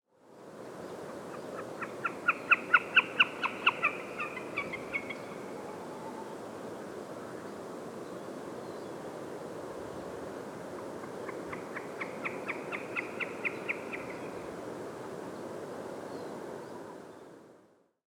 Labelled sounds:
Common Snipe (Gallinago gallinago)
- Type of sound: call
- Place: Älvdalen Municipality, Dalarna County, Sweden
- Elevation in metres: 700
- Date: 2022-05-29 23:00